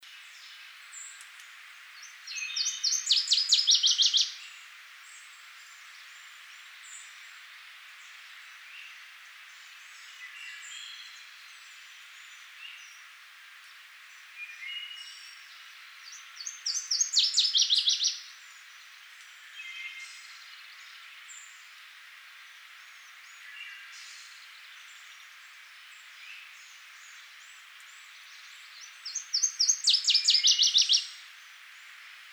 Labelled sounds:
Northern Waterthrush (Parkesia noveboracensis)
- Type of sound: song
- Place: W Lancaster, Lancaster Co., Pennsylvania, United States
- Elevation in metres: 130
- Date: 2012-05-07 10:05
- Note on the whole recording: Natural song from an unseen bird about 1m up in understory (no water nearby) of second-growth greenspace